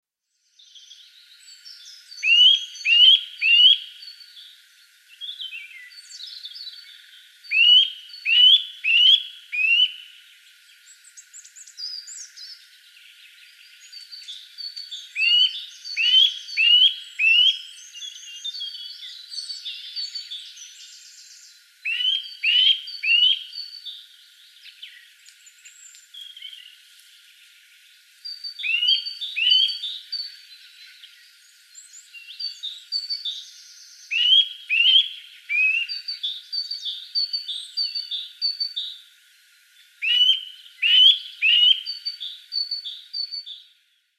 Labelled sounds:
Eurasian Nuthatch (Sitta europaea)
- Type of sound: call, song
- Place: Gooi area, near Hilversum, Netherlands
- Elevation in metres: 0
- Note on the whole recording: edited collection of songs and calls